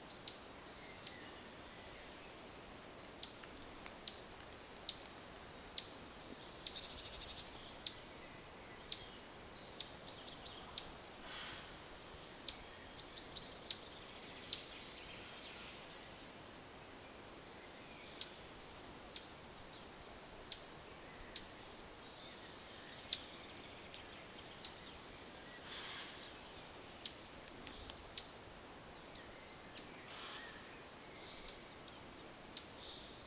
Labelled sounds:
Collared Flycatcher (Ficedula albicollis)